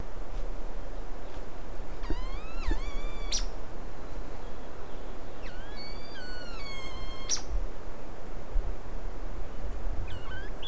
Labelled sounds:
Strong-billed Woodcreeper (Xiphocolaptes promeropirhynchus)
- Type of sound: flight call, song
- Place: Vereda Alfaro, San Mateo, Boyacá, Colombia
- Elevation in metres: 2900
- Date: 2019-07-06 8:40